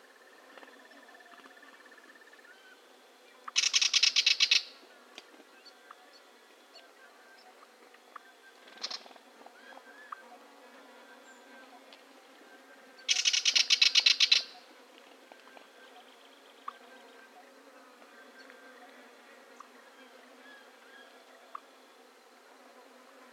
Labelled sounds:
Willie Wagtail (Rhipidura leucophrys)
- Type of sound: call